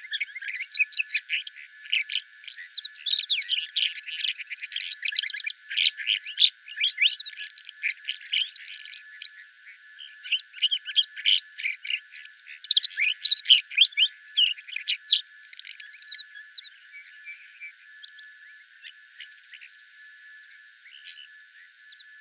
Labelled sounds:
Lark Bunting (Calamospiza melanocorys)